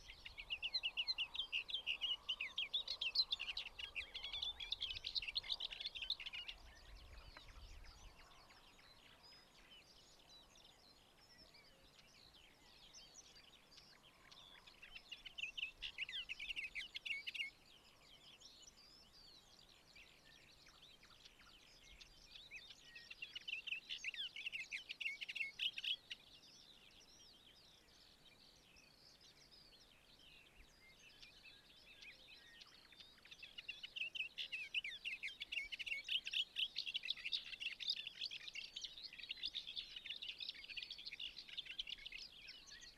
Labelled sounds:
Booted Warbler (Iduna caligata)
- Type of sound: song
- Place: Lasva Parish, Võru County, Estonia
- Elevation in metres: 80
- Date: 2012-06-07 05:30